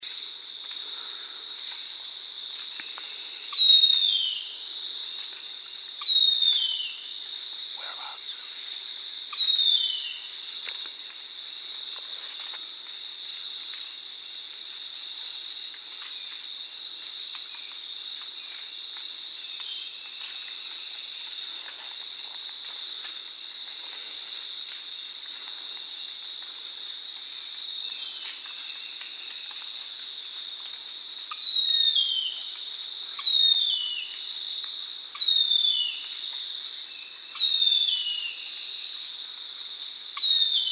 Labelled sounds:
White-browed Hawk (Leucopternis kuhli)
- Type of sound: call
- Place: Parque Nacional da Amazônia, Brazil
- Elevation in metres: 90
- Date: 2000-09-07 08:15